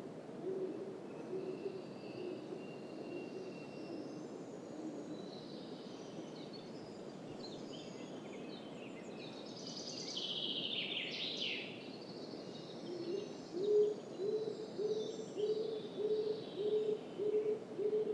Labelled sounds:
Stock Dove (Columba oenas)
- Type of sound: song